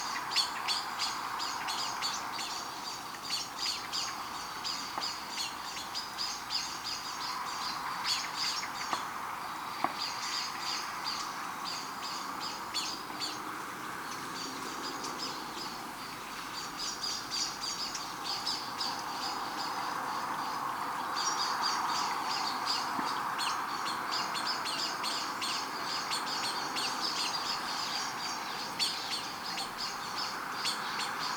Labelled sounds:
Common Blackbird (Turdus merula)
- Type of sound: alarm call
- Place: Santiago (near Tavira), Tavira, Faro, Portugal
- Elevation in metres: 10
- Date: 2019-02-07 18:03